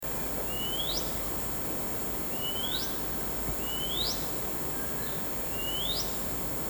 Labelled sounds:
Steel-blue Flycatcher (Myiagra ferrocyanea)
- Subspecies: ferrocyanea
- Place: Vundutara-Pavora River, Choisul, Solomon Islands
- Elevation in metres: 50